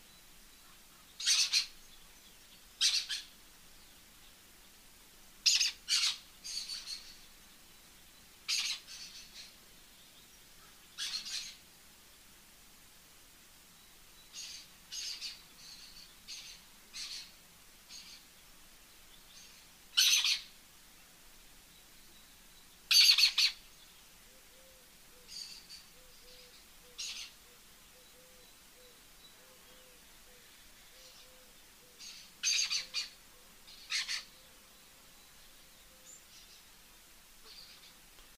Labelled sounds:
Lesser Kestrel (Falco naumanni)